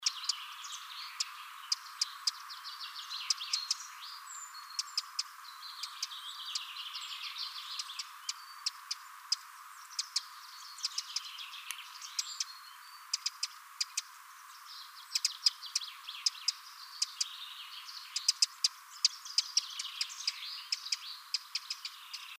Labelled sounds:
Eurasian Wren (Troglodytes troglodytes)
- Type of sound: call
- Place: Kampina, Boxtel, Netherlands
- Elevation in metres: 7
- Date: 2011-03-05 11:45
- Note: foraging bird calling